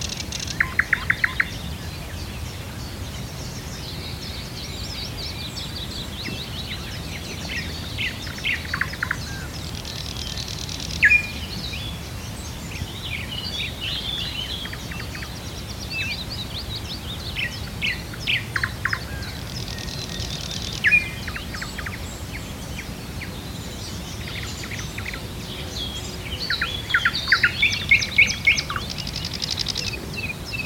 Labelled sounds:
Thrush Nightingale (Luscinia luscinia)
- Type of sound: song